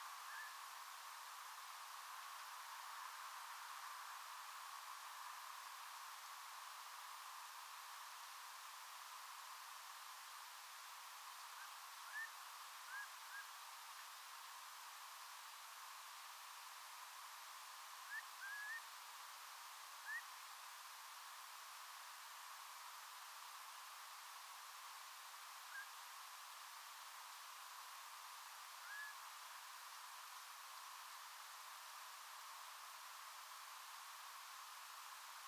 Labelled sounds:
Eurasian Curlew (Numenius arquata)